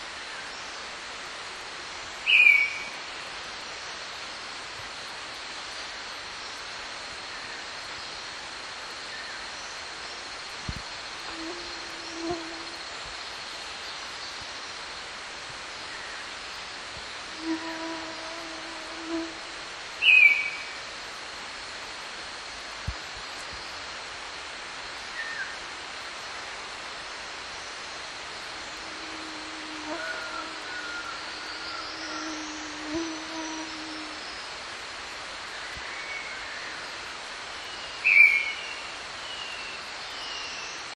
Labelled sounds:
Green-backed Robin (Pachycephalopsis hattamensis)
- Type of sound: call